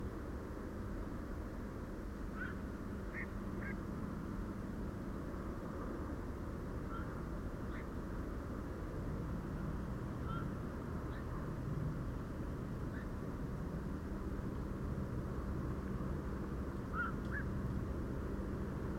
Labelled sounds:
Black-crowned Night Heron (Nycticorax nycticorax)
- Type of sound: nocturnal flight call
- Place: Saint-Junien, Haute-Vienne, Nouvelle-Aquitaine, France
- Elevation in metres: 220
- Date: 2021-10-22 21:19